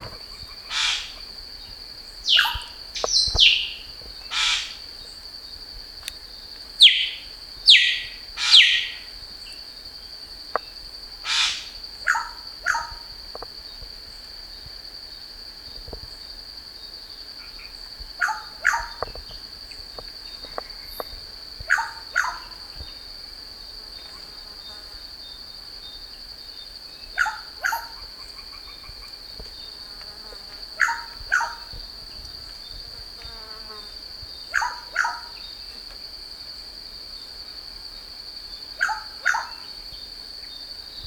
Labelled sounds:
Hair-crested Drongo (Dicrurus hottentottus)
- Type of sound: song
- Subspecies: pectoralis
- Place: North Taliabu, Kepulauan Sula, North Maluku, Indonesia
- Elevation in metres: 1300
- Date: 2013-12-07 09:00